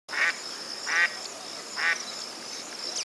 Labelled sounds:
Indian Spot-billed Duck (Anas poecilorhyncha)
- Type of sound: call
- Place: Nannaj, Maharashtra, India
- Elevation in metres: 550
- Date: 2012-09-16 07:30